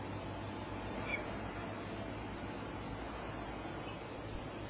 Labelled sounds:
Grey Heron (Ardea cinerea)
- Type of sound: flight call
- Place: Lekkerkerk, Nederlek, Zuid-Holland, Netherlands
- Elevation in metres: -2
- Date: 2019-09-04 04:47